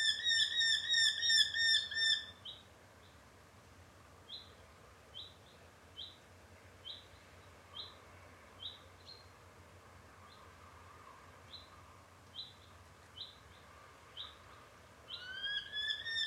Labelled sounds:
Eurasian Hobby (Falco subbuteo)